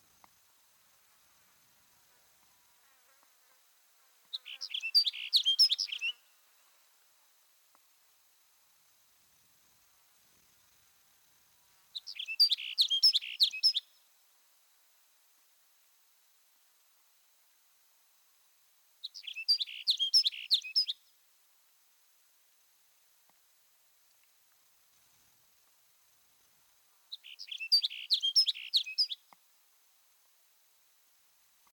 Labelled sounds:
Bell's Sparrow (Artemisiospiza belli)
- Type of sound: song